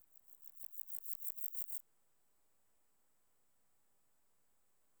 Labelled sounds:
Meadow Grasshopper (Pseudochorthippus parallelus)
- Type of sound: calling song
- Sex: male
- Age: adult
- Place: Staverdense leemputten, 25VI2019, Netherlands
- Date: 2019-06-26 22:30
- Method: studio recording